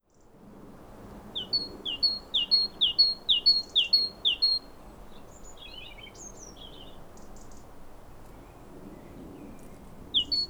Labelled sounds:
Great Tit (Parus major)
- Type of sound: song
- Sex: male
- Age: adult
- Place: El Cerrato (near Antigüedad), Palencia, Castile and León, Spain
- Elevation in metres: 900
- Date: 2024-04-04 15:00
- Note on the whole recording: Male singing from a Holm oak